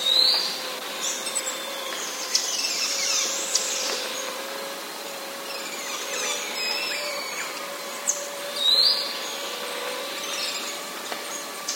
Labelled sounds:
Pink-throated Becard (Pachyramphus minor)
- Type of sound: call